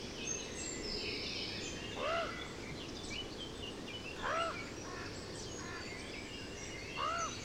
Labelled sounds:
Northern Raven (Corvus corax)
- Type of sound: call
- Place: Ireland, Offaly, County Offaly
- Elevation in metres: 110
- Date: 2020-06-04 11:00